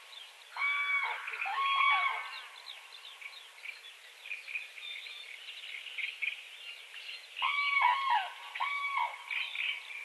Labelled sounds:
Common Crane (Grus grus)